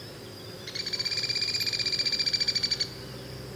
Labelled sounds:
Philippine Pygmy Woodpecker (Yungipicus maculatus)
- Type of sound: call
- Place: New Bataan, Compostela Valley, Davao Region, Philippines
- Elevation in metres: 1100
- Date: 2016-05-28 08:30